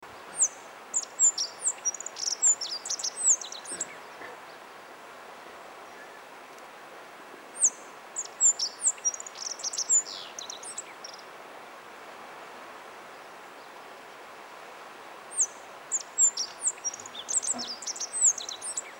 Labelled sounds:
Godlewski's Bunting (Emberiza godlewskii)
- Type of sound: song
- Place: Qinghai; vicinity of Nanqian Forest, China
- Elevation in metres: 4400
- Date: 2005-08-11 07:00
- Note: Singing from the roof of a building